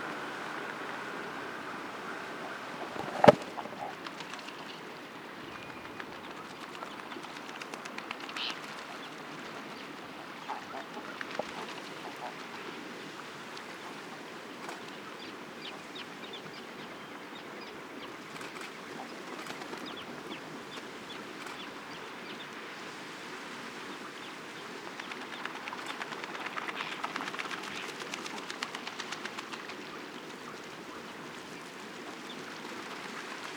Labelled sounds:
Common Eider (Somateria mollissima)
- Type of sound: call